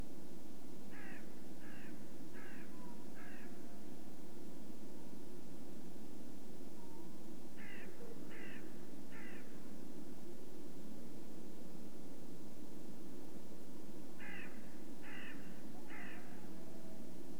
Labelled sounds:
Carrion Crow (Corvus corone)
- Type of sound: flight call
- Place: Beaumont-lès-Valence, Drôme, Auvergne-Rhône-Alpes, France
- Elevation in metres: 150
- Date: 2020-03-28 03:43